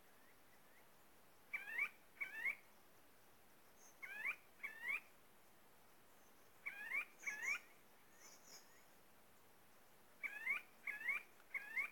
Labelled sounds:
Ruddy Foliage-gleaner (Clibanornis rubiginosus)
- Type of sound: call